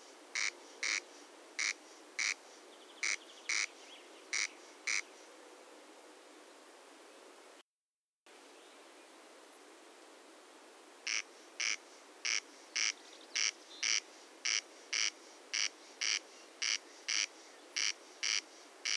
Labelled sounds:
Corn Crake (Crex crex)
- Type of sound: song